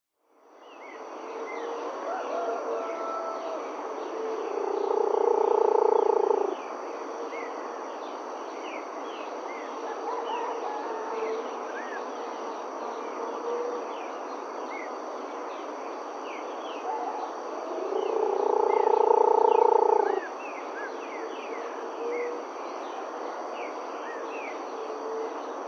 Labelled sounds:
West Peruvian Screech Owl (Megascops roboratus)
- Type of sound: song
- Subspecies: roboratus
- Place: Chirinos road, Cajamarca, Peru
- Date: 2007-12-27 05:50
- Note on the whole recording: ID certainty 100%. (Archiv. tape 522 side A track 124 seq. A)